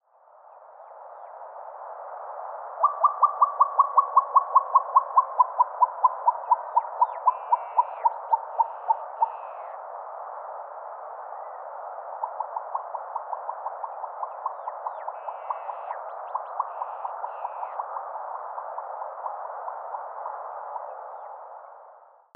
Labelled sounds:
Moustached Turca (Pteroptochos megapodius)
- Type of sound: call
- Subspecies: megapodius
- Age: adult
- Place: Cerro Manquehue, Chile
- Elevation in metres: 1500
- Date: 2020-09-15 11:30